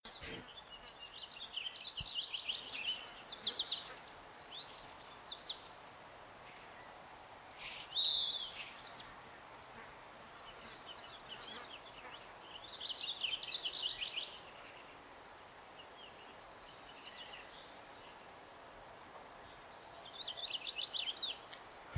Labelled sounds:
Cassin's Finch (Haemorhous cassinii)
- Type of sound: song
- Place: Summerland Ornamental Garden. Okanagan-Similkameen F (near Summerland), Okanagan-Similkameen, British Columbia, Canada
- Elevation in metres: 460
- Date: 2017-05-29 07:00